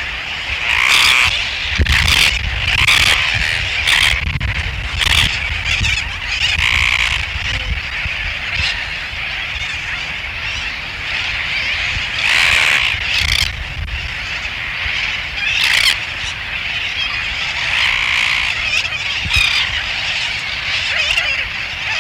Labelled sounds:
Sooty Tern (Onychoprion fuscatus)
- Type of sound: pandemonium